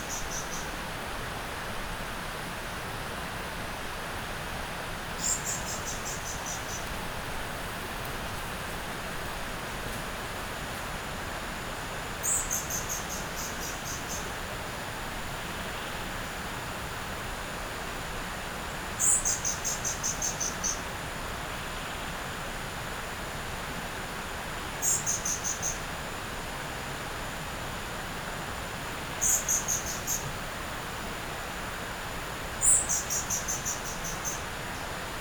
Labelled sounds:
White-shouldered Tanager (Loriotus luctuosus)
- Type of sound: call